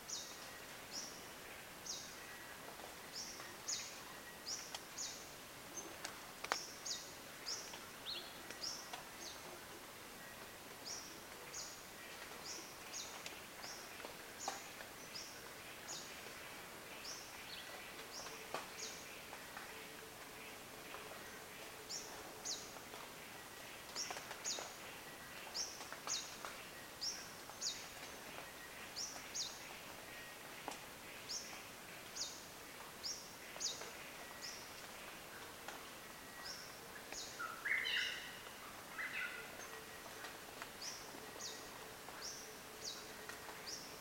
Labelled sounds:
White-tailed Crested Flycatcher (Elminia albonotata)
- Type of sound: call